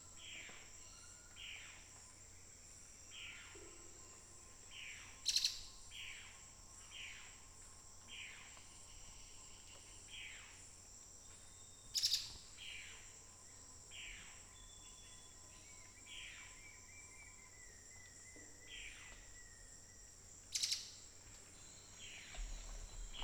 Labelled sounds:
Reddish-winged Bare-eye (Phlegopsis erythroptera)